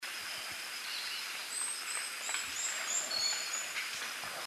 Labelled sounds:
Golden-spangled Piculet (Picumnus exilis)
- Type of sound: song
- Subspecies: pernambucensis
- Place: Estação Ecológica de Murici, Murici, Alagoas, Brazil
- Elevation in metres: 580
- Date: 2003-09-25 6:02
- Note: DCB 456-1b